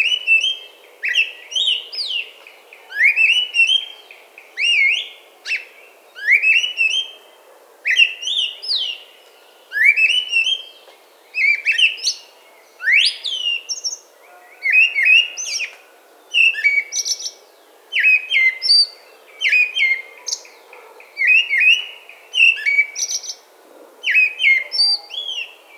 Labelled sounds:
Great Thrush (Turdus fuscater)
- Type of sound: song